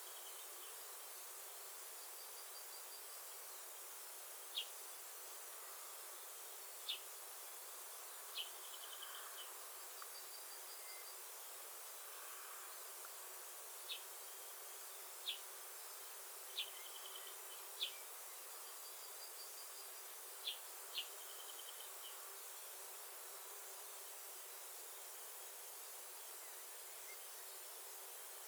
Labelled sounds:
Eurasian Tree Sparrow (Passer montanus)